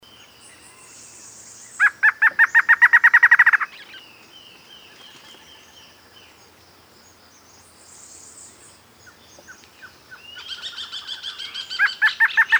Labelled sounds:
Planalto Slaty Antshrike (Thamnophilus pelzelni)
- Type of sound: song
- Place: Pirapora, MG. Córrego dos Ovos, Brazil
- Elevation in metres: 500
- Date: 1999-12-17 08:43
- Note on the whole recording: gallery forest in caatinga - two birds (pair?)